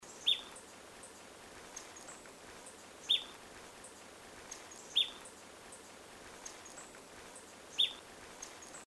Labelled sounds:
Pale-edged Flycatcher (Myiarchus cephalotes)
- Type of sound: call
- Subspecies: cephalotes
- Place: Planada de las Diglossas, Colombia
- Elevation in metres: 2000
- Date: 2021-01-17 11:00